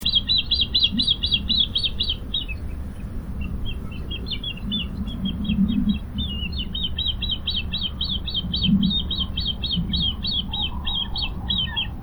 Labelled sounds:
Great Crested Grebe (Podiceps cristatus)
- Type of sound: begging call
- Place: Valcanover "Ex Lanterna" (near Valcanover), Provincia di Trento, Trentino-Alto Adige, Italy
- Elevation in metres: 460
- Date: 2016-08-29 14:00